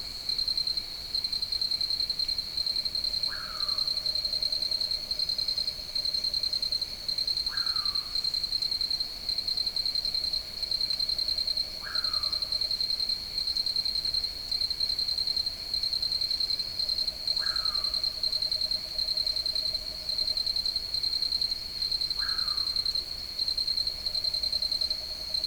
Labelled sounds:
Ocellated Poorwill (Nyctiphrynus ocellatus)
- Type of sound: song